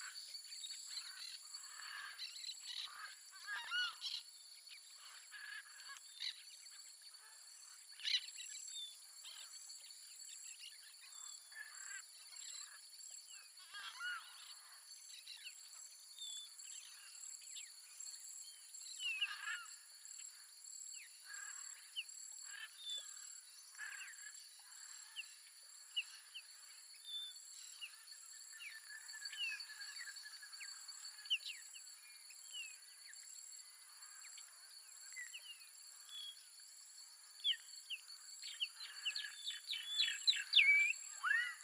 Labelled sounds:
Black-capped Donacobius (Donacobius atricapilla)